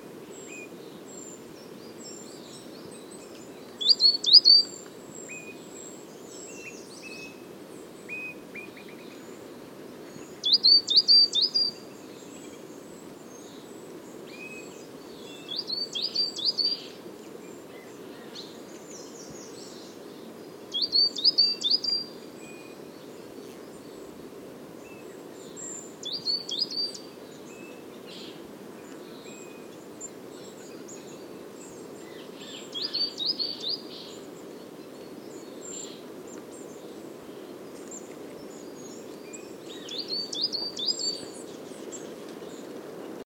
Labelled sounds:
Coal Tit (Periparus ater)
- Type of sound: song